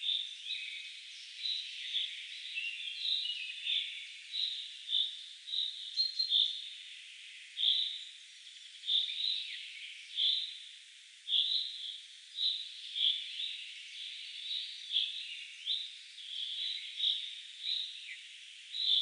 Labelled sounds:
Common Chaffinch (Fringilla coelebs)